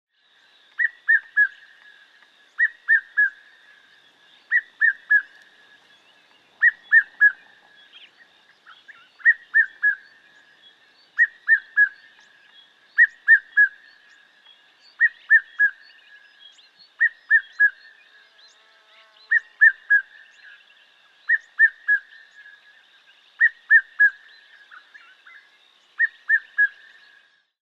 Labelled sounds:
Red-chested Cuckoo (Cuculus solitarius)
- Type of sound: song
- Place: Plains around Chelinda, Nyika NP, Malawi
- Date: 2017-12-11 10:00